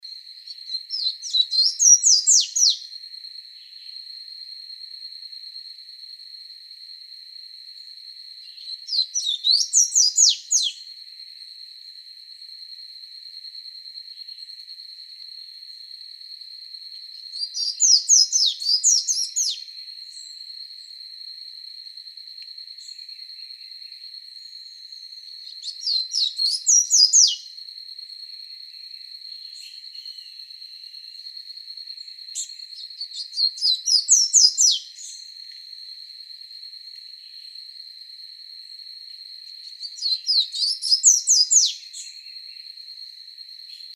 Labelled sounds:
Golden-crowned Warbler (Basileuterus culicivorus)
- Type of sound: song
- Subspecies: hypoleucus
- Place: Nova Lima, Minas Gerais State, Brazil
- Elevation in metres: 1
- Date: 2009-12-11 05:51
- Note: Forest edge